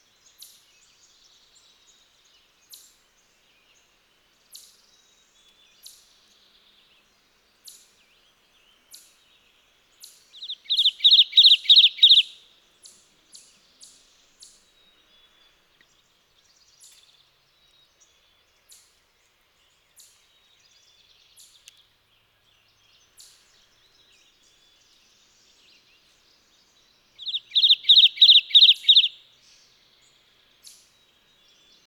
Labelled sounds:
Kentucky Warbler (Geothlypis formosa)
- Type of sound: song